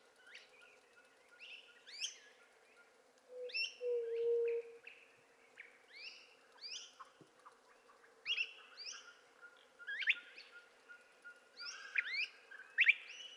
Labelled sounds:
Nutting's Flycatcher (Myiarchus nuttingi)
- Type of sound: dawn song